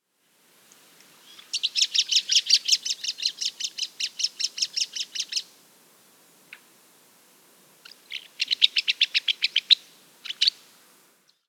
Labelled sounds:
Brown-headed Honeyeater (Melithreptus brevirostris)
- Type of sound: call
- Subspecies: leucogenys
- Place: Mount Gibson Sanctuary, Western Australia, Australia
- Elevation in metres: 340
- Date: 2017-08-03 07:00